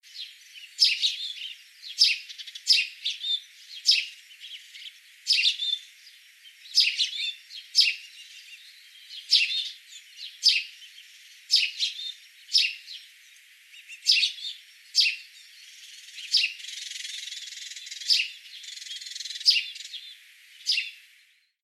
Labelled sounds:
Italian Sparrow (Passer italiae)
- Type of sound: call
- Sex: male
- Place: Corte, Haute-Corse, Corse, France
- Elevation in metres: 460
- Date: 2015-05-08 07:00